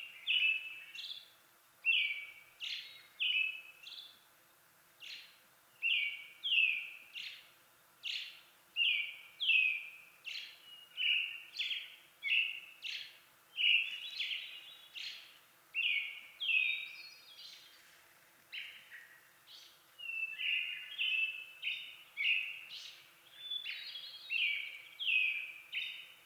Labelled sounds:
American Robin (Turdus migratorius)